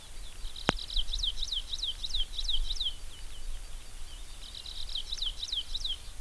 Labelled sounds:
Stripe-tailed Yellow Finch (Sicalis citrina)
- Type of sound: song
- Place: Parque Nacional Serra da Canastra, São Roque de Minas, MG, Brazil
- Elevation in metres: 1100
- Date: 2016-12-03 05:00
- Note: Recorder: Songmeter SM2+ / Microphone: SMX-II / Amplified by factor 8.0 with Raven Pro 1.6 software. Data used in the recorder's undergraduate thesis. Universidade Federal do Rio Grande do Norte, Brazil Part of the sound collection of the Laboratory of Bioacoustics (LaB), UFRN, Brazil